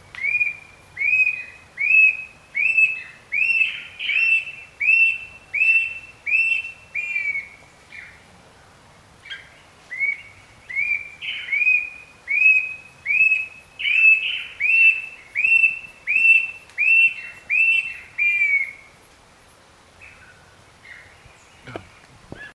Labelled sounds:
Grey-hooded Attila (Attila rufus)
- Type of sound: song